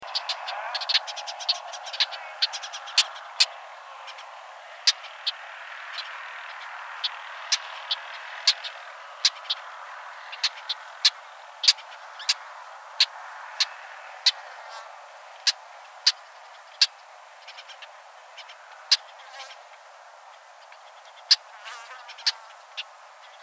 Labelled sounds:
Brewer's Blackbird (Euphagus cyanocephalus)
- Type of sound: call
- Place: Williams Creek Reservoir, Hinsdale Co., Colorado, United States
- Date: 2007-07-02 17:10